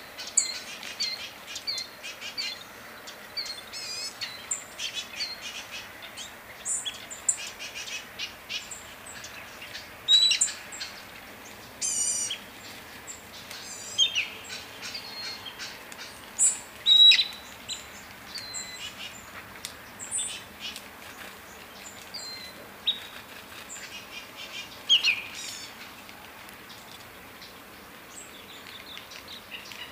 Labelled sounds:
Northern Beardless Tyrannulet (Camptostoma imberbe)
- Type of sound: call